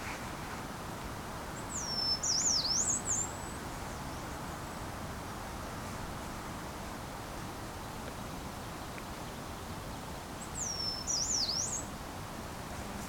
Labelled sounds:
Yellow-browed Warbler (Phylloscopus inornatus)
- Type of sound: song